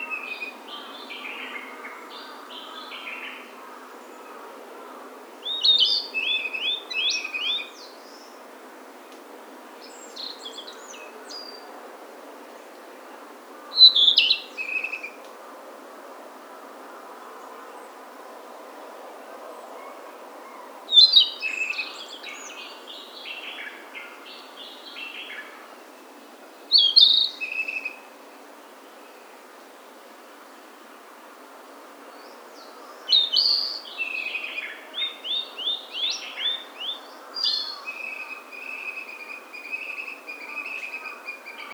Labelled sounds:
Narcissus Flycatcher (Ficedula narcissina)
- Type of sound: song